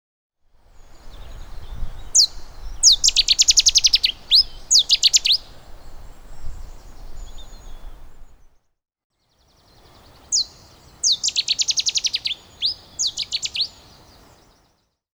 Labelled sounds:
Cetti's Warbler (Cettia cetti)
- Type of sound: song
- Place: Kintbury, West Berkshire, England, United Kingdom
- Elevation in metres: 60
- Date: 2013-04-16 10:30
- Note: Bird seen fleetingly in hedgerow beside Kennet & Avon Canal. Late spring, foliage not yet fully formed. Weather chilly but fine. Impression of greyish (rather than brownish or yellowish) appearance. I recorded a longer take and captured two instances of this song, using a Yamaha Pocketrak CX stereo field recorder with windshield. Later edited out period between song instances. Could have been two instances from same bird (bird having flown further away) or instances from separate birds